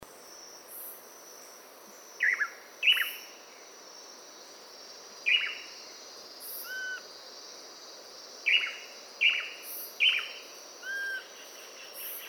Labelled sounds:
Blue Manakin (Chiroxiphia caudata)
- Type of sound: song
- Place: Parque do Zizo, Sao Paulo state, Brazil
- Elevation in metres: 700
- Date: 2006-02-04 16:20